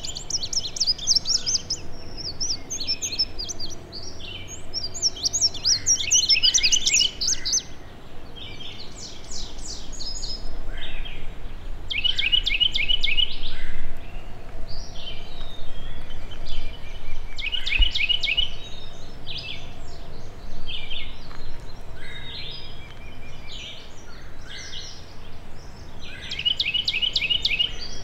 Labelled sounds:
Carolina Wren (Thryothorus ludovicianus)
- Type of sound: song